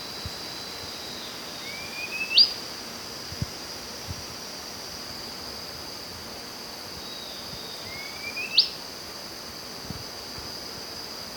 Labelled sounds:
Peruvian Tyrannulet (Zimmerius viridiflavus)
- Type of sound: song
- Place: Plataforma, San Martin, Peru
- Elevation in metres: 1600
- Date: 2013-06-26 10:00